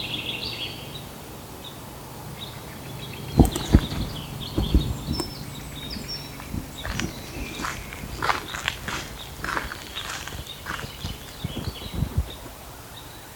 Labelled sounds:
Red Crossbill (Loxia curvirostra)
- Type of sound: flight call
- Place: Mölndal, Mölndal Municipality, Västra Götalands län, Sweden
- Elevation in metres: 90
- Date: 2021-06-11 05:30